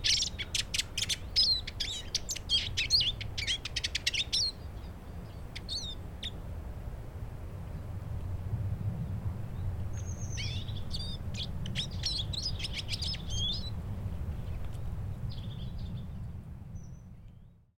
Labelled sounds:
Eurasian Siskin (Spinus spinus)